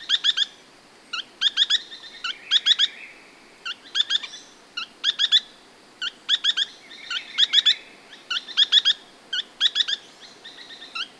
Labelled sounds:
Spix's Spinetail (Synallaxis spixi)
- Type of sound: canto